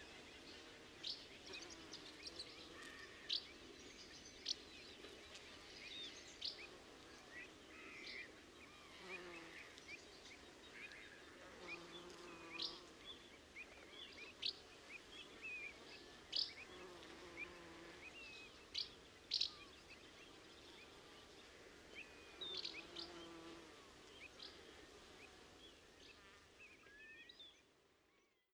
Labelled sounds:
Common House Martin (Delichon urbicum)